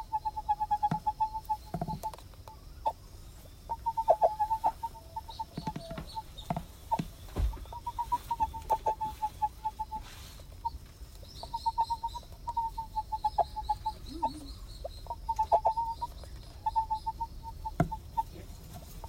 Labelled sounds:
White-necked Petrel (Pterodroma cervicalis)
- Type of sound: call